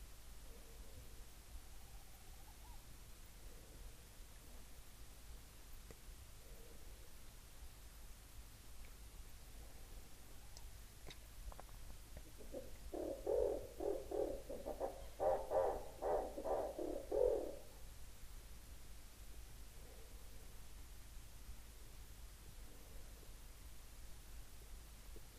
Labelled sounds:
Chaco Owl (Strix chacoensis)
- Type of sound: song